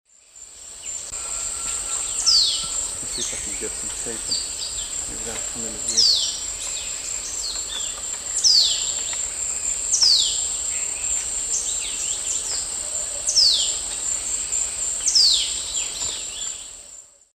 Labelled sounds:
Fulvous Shrike-Tanager (Lanio fulvus)
- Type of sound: call
- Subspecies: peruvianus
- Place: Loreto: between Iquitos and mouth of Río Napo, Peru
- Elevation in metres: 100